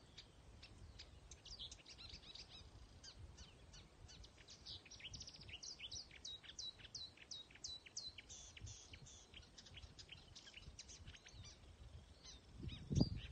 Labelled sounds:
Marsh Warbler (Acrocephalus palustris)
- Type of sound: song